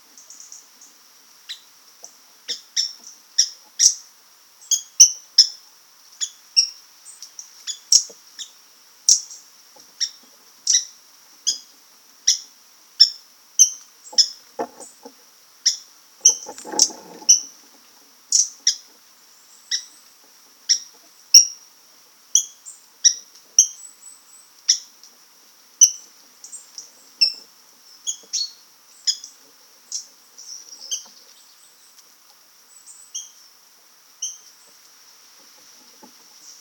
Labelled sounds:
Water Rail (Rallus aquaticus)